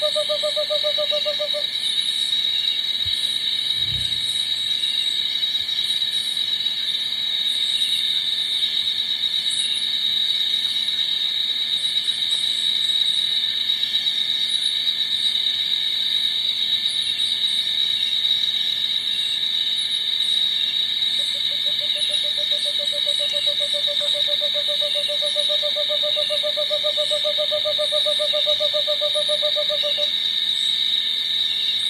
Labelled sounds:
Cinnamon Screech Owl (Megascops petersoni)
- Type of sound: song